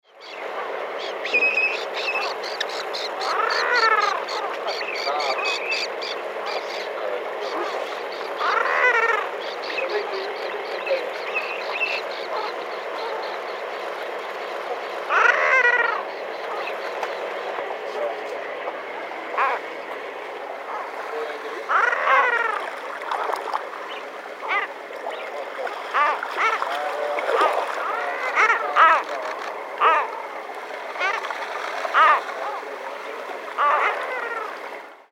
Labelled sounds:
Common Murre (Uria aalge)
- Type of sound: call
- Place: Netherlands Continental Plateau, Netherlands
- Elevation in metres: 0
- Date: 2013-09-06 11:00
- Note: During pelagic. Calling adult with fish for young